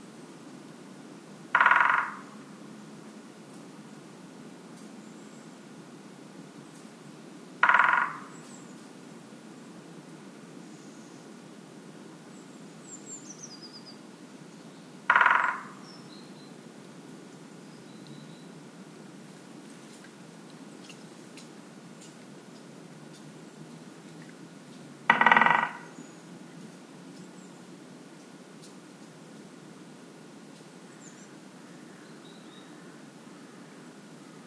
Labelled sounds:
Great Spotted Woodpecker (Dendrocopos major)
- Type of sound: drumming